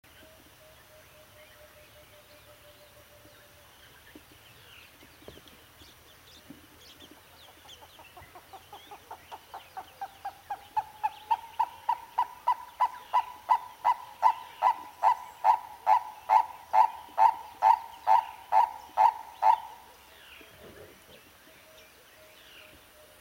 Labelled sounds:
Purple-crested Turaco (Gallirex porphyreolophus)
- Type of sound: song
- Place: Manzini, Swaziland
- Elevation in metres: 750
- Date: 2017-10-20 9:20